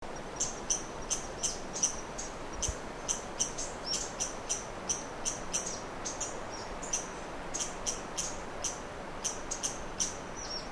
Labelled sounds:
Buff-fronted Foliage-gleaner (Dendroma rufa)
- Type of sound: call
- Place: Argentina Arroyo Piraí Miní, Eldorado, Misiones, Argentina
- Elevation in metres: 200
- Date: 2012-08-03